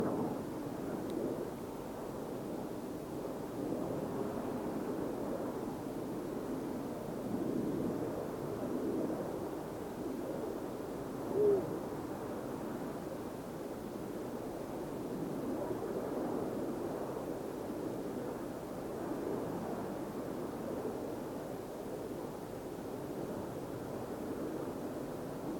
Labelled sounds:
Eurasian Eagle-Owl (Bubo bubo)
- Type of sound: call
- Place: Santa Coloma de Queralt, Baixa Segarra, Catalunya, Spain
- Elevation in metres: 750
- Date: 2020-01-11 23:03